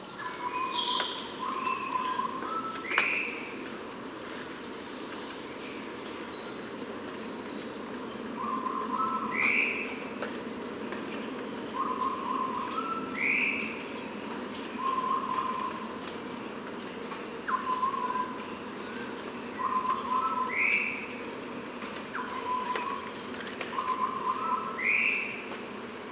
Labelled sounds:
Taiwan Scimitar Babbler (Pomatorhinus musicus)
- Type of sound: song
- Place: Nuannuan, Taiwan
- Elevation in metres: 280
- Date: 2020-03-27 15:30